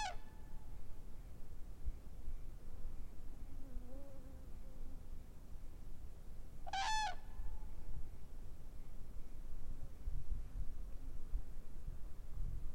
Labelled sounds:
Common Crane (Grus grus)
- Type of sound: call